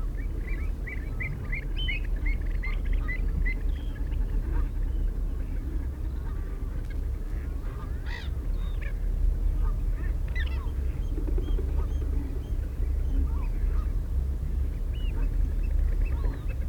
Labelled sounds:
Pied Avocet (Recurvirostra avosetta)
- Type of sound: call